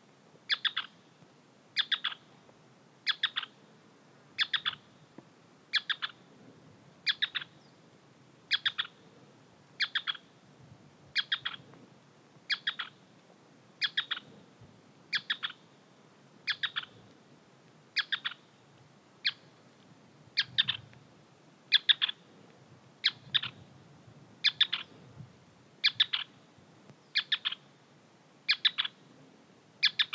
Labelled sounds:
Zimmer's Tapaculo (Scytalopus zimmeri)
- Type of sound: song